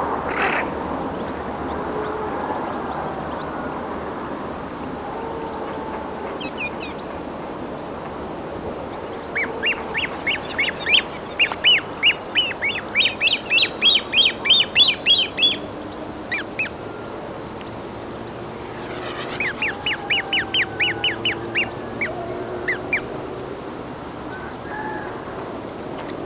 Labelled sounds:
Great Crested Grebe (Podiceps cristatus)
- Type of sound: call